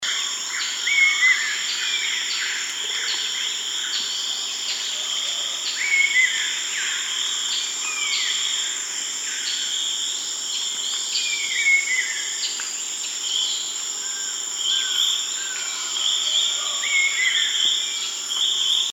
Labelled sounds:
Slate-colored Grosbeak (Saltator grossus)
- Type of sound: song
- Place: Floresta Nacional do Tapajós, km67, Brazil
- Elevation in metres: 170
- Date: 2000-11-26 06:24
- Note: terra firme forest - unusual song - bird started to sing normal song soon after